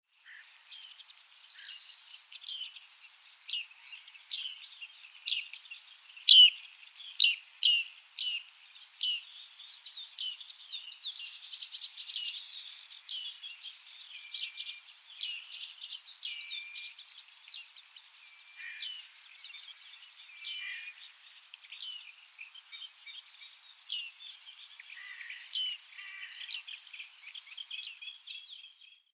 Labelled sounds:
Bearded Reedling (Panurus biarmicus)
- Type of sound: call
- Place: Engures ezers, Latvia
- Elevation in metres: 0
- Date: 2017-05-12 07:02
- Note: Recorded from webcam Bittern (Lielais dumpis), Lake Engure, Latvia